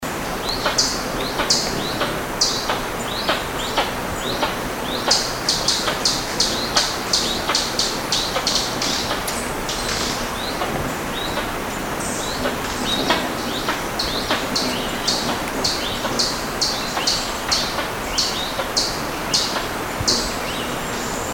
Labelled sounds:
Sickle-winged Guan (Chamaepetes goudotii)
- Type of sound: call
- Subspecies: fagani
- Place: Tandayapa Bird Lodge, Tandayapa Valley, Pichincha, Ecuador
- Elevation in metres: 1800
- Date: 2005-12-30 16:15